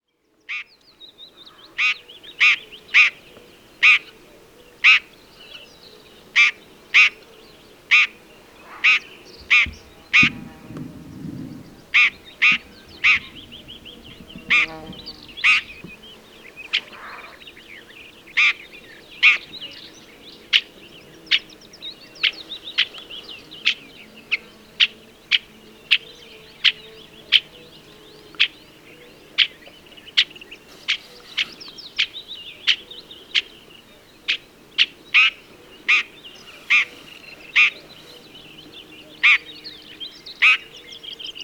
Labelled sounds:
Red-backed Shrike (Lanius collurio)
- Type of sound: alarm call, song
- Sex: male
- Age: adult
- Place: Bartjärnsbergen, Västervåla, Fagersta Municipality, Västmanlands län, Sweden
- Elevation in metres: 150
- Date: 2021-06-09 10:30